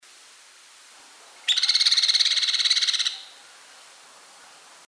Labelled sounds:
Striped Woodpecker (Veniliornis lignarius)
- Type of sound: song
- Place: Estero Margarita, Quilpué, Valparaíso., Chile
- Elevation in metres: 155
- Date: 2022-07-11 13:50
- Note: DCB 846-10